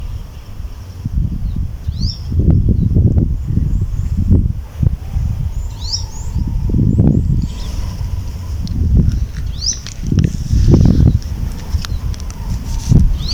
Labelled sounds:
Pygmy Sunbird (Hedydipna platura)
- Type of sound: call, song
- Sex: male
- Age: adult
- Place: University Campus, Maiduguri, Borno, Nigeria
- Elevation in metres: 340
- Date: 2020-09-26 12:00
- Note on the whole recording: At least two birds but only one seen. Male foraging in canopy of Zizipus spina-cristi